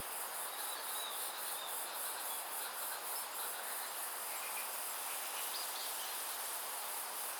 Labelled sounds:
Tropical Shearwater (Puffinus bailloni)
- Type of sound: call
- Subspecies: gunax
- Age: adult
- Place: Imapul, Vanuatu
- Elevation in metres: 240
- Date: 2021-01-07 19:35
- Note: Bird seen in torchlight and identified as Tropical Shearwater